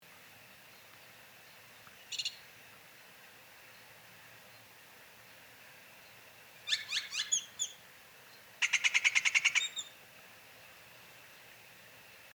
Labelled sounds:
Great-tailed Grackle (Quiscalus mexicanus)
- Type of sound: song
- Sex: male
- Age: adult
- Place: Hidden Beaches, Blythe, Riverside County, California, United States
- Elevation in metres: 80
- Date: 2020-04-03 11:00
- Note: About 25m away in suburban yard. Displaying for 2 females